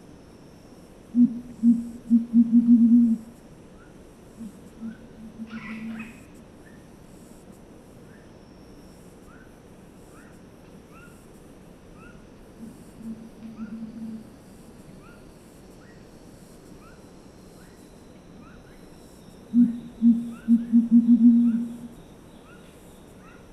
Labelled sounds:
Goliath Imperial Pigeon (Ducula goliath)
- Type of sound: song